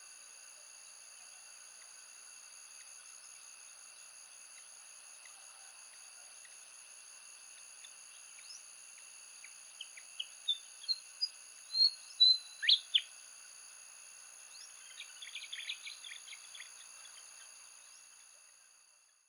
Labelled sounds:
Malaysian Pied Fantail (Rhipidura javanica)
- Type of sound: song